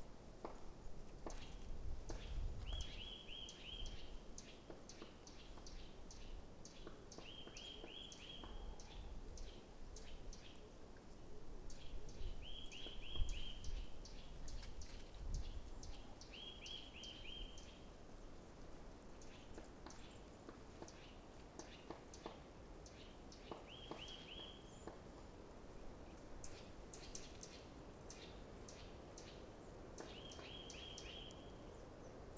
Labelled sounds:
Eurasian Nuthatch (Sitta europaea)
- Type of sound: song